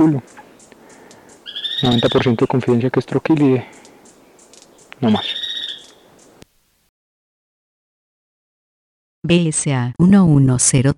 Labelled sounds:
Rufous-headed Pygmy Tyrant (Pseudotriccus ruficeps)
- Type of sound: call